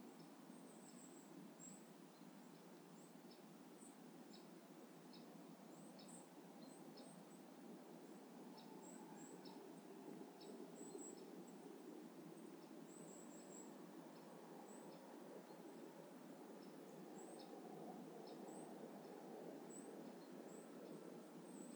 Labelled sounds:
Goldcrest (Regulus regulus)
- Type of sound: call